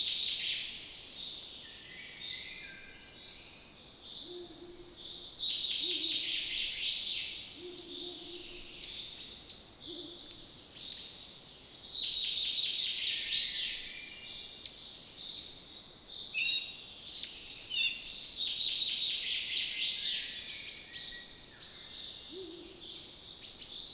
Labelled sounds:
Collared Flycatcher (Ficedula albicollis)